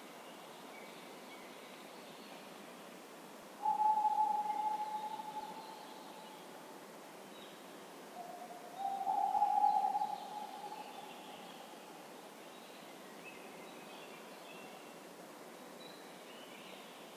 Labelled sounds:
Tawny Owl (Strix aluco)
- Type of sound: song